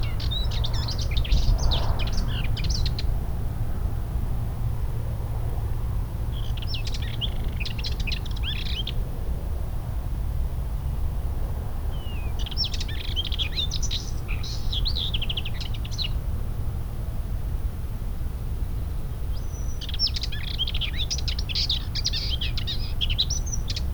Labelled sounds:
Eastern Subalpine Warbler (Curruca cantillans)
- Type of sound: song
- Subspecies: cantillans
- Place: Comune di Rovereto, Provincia di Trento, Trentino-Alto Adige, Italy
- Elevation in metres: 750
- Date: 2019-05-26 10:30